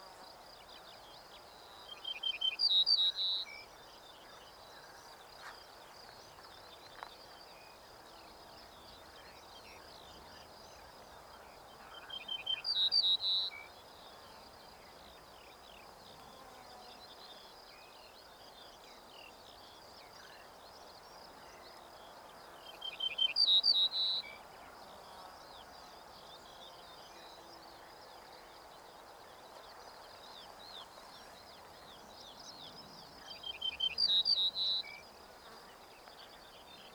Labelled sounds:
Ortolan Bunting (Emberiza hortulana)
- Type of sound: song